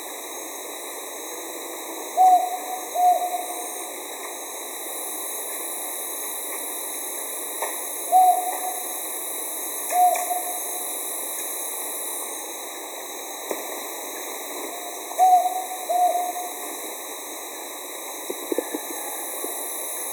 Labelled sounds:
Pemba Scops Owl (Otus pembaensis)
- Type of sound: song